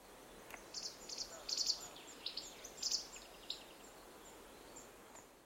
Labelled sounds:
Common Chaffinch (Fringilla coelebs)
- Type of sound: aberrant, call
- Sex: male
- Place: Noarootsi Parish, Lääne maakond, Estonia
- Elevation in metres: 10
- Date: 2016-05-03 09:00
- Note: Noise removal w/ Audacity. Aberrant song-type